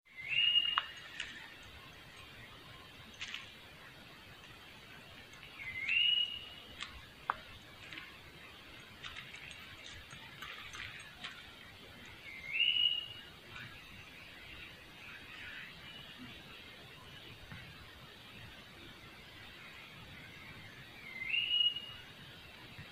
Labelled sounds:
Spot-throat (Modulatrix stictigula)
- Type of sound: whistle
- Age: adult
- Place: Magamba, west usambara, Tanzania
- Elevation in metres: 1700
- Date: 2022-09-22 17:46
- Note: bird heard calling in leaf litter